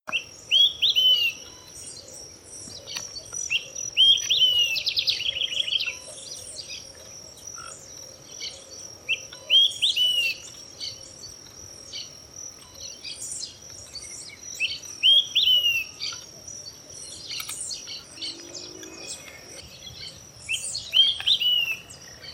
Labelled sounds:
Olive-sided Flycatcher (Contopus cooperi)
- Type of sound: song
- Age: adult
- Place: Goiânia Goiás, Haras Porto Novo., Brazil
- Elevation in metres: 850
- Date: 2020-03-12 7:01